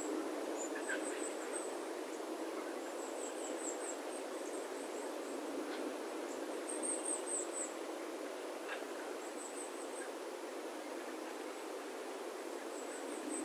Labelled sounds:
Goldcrest (Regulus regulus)
- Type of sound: call